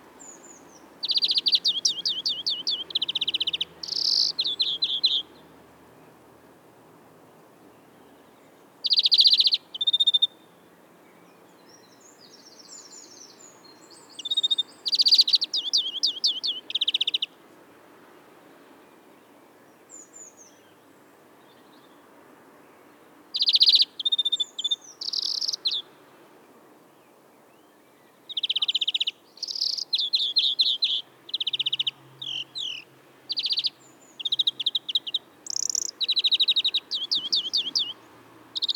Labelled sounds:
European Greenfinch (Chloris chloris)
- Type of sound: song